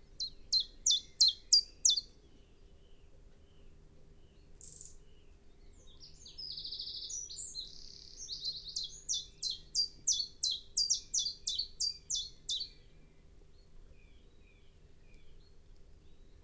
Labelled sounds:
Common Chiffchaff (Phylloscopus collybita)
- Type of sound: song